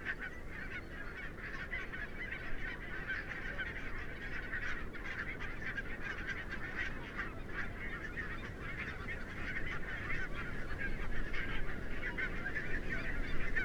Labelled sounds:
Barnacle Goose (Branta leucopsis)